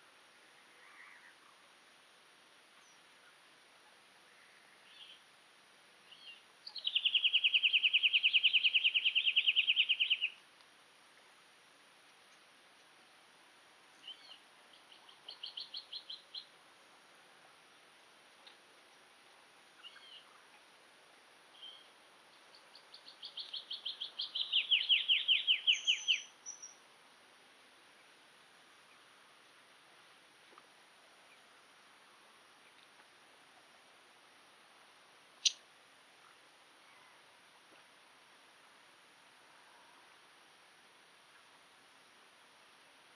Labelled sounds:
Western Rock Nuthatch (Sitta neumayer)